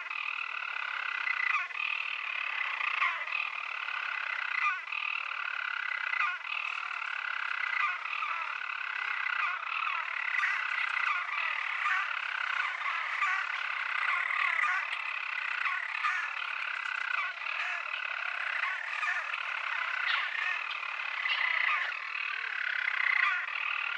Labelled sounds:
European Storm Petrel (Hydrobates pelagicus)